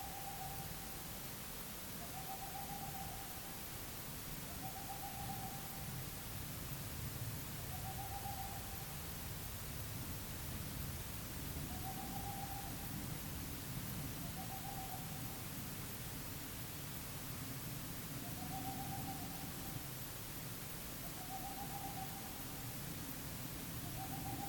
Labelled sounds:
Boreal Owl (Aegolius funereus)